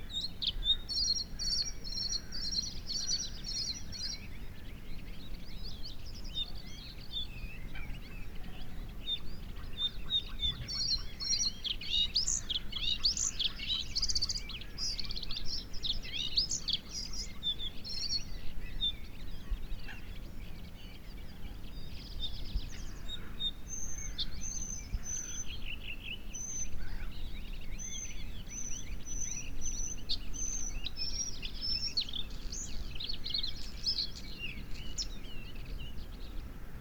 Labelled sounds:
Bluethroat (Luscinia svecica)
- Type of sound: song